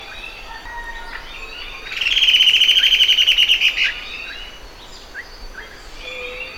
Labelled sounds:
Plain-brown Woodcreeper (Dendrocincla fuliginosa)
- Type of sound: short rattle
- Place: Casa Maria, Carabobo, Venezuela
- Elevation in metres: 700
- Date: 1995-06-03 08:00
- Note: ID certainty 100%. (Archiv. tape 18 side A track 30 seq. A)